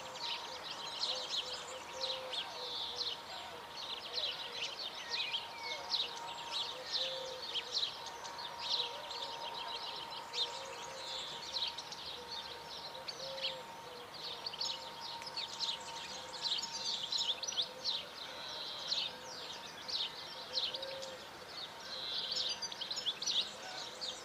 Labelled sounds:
European Goldfinch (Carduelis carduelis)